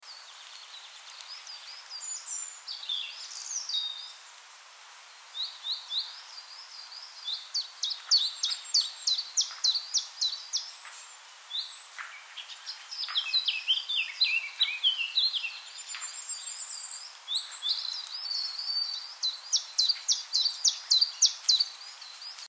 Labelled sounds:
Common Chiffchaff (Phylloscopus collybita)
- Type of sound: call, song
- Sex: male
- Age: adult
- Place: Bludesch, Bludenz, Vorarlberg, Austria
- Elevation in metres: 650
- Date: 2020-04-04
- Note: Highpass Filter 1000Hz, bird not seen very well, plumage seemed to be greyish, just wings with olive green